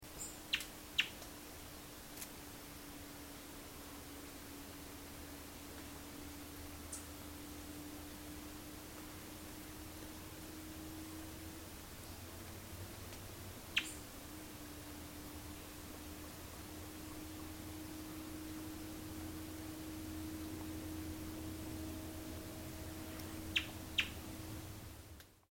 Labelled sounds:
Ruddy Tody-Flycatcher (Poecilotriccus russatus)
- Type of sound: call
- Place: La Escalera, Sierra de Lema, Bolívar, Venezuela
- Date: 2008-08-12